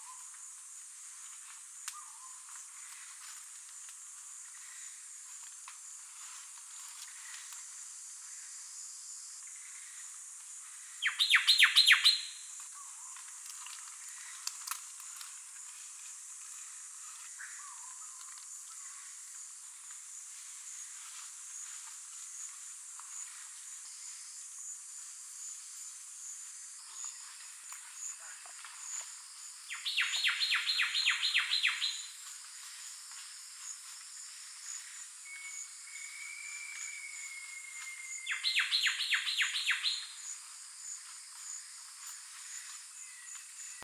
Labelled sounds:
Ecuadorian Cacique (Cacicus sclateri)
- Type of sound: song